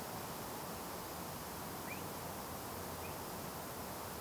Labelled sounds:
Pied Avocet (Recurvirostra avosetta)
- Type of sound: nocturnal flight call
- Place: Amersfoort, Amersfoort, Utrecht, Netherlands
- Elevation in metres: 30
- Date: 2023-09-17 02:36